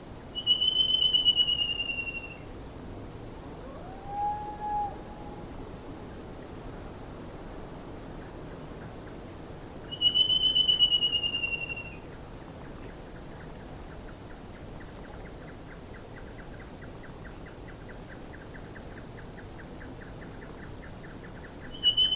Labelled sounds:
Slaty-crowned Antpitta (Grallaricula nana)